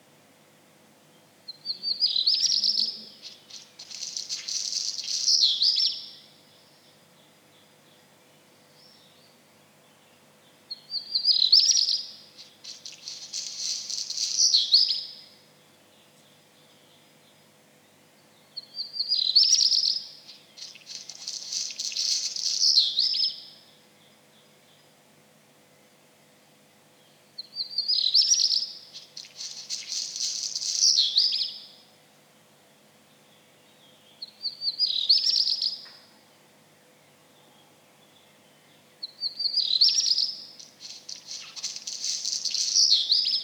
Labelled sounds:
Black Redstart (Phoenicurus ochruros)
- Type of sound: song